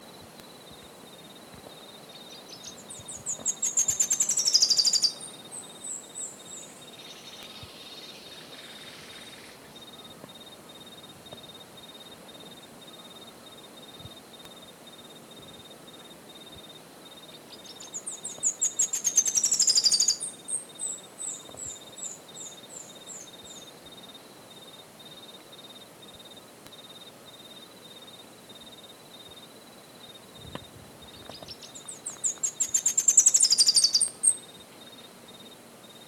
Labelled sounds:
Tepui Whitestart (Myioborus castaneocapilla)
- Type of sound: duet
- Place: Upper escalera, Bolivar, Venezuela
- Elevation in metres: 1000
- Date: 2002-07-27 06:00
- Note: ID certainty 100%. (Archiv. tape 154 side A track 6 seq. A)